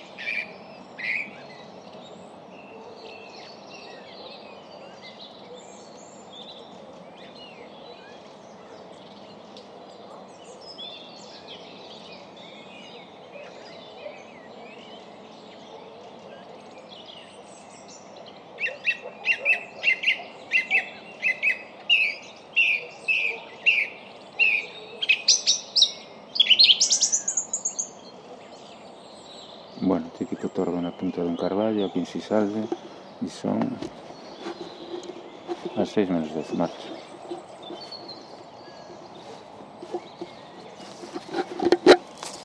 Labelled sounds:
Song Thrush (Turdus philomelos)
- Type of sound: song